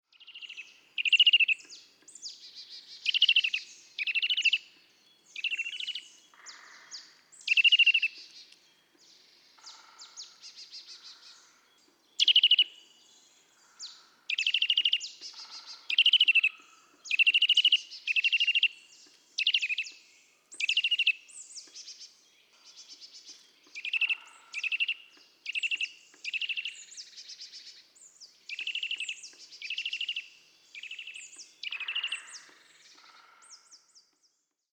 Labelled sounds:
Eurasian Nuthatch (Sitta europaea)
- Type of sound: alarm call
- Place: Hulta hage, Tiveden Västergötland, Sweden
- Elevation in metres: 160
- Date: 2017-03-11 08:51